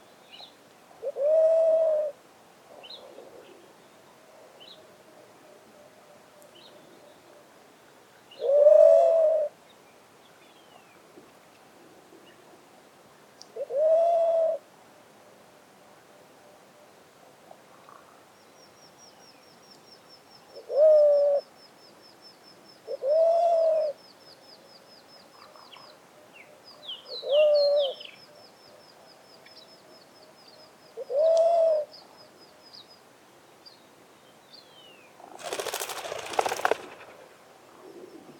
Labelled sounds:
Namaqua Dove (Oena capensis)